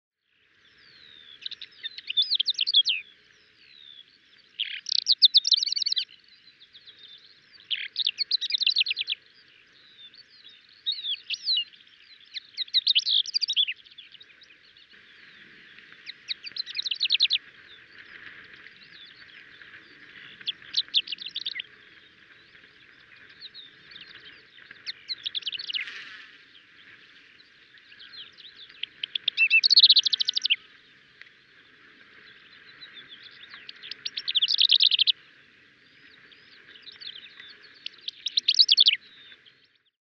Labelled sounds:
Greater Short-toed Lark (Calandrella brachydactyla)
- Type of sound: song
- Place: Limouse / RN Coussouls de Crau, France
- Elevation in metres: 20
- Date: 2011-05-17